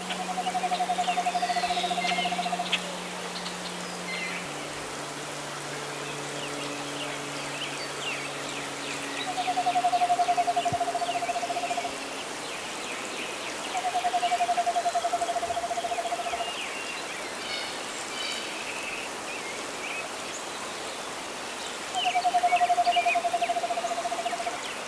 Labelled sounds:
Eastern Screech Owl (Megascops asio)
- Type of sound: call